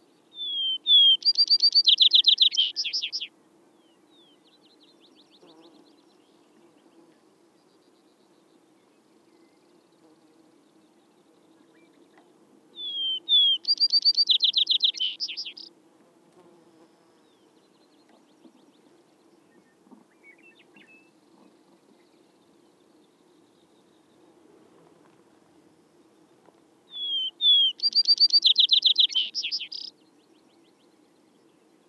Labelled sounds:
Vesper Sparrow (Pooecetes gramineus)
- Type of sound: song